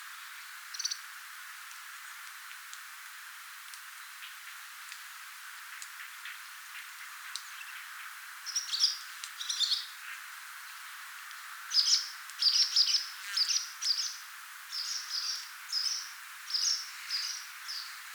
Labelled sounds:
Barn Swallow (Hirundo rustica)
- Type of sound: call
- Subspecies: tytleri
- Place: Rechka Mishiha village at Baikal Ringing Station, Tankhoy, Irkutsk, Russian Federation
- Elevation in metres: 461
- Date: 2018-05-27 16:22